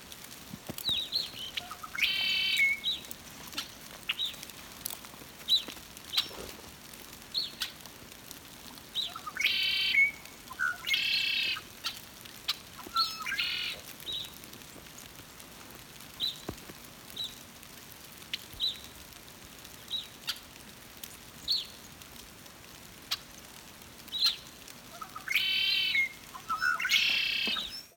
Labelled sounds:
Evening Grosbeak (Hesperiphona vespertina)